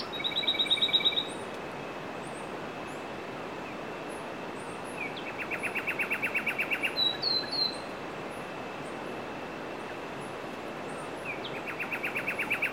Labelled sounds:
Sepia-brown Wren (Cinnycerthia olivascens)
- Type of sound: song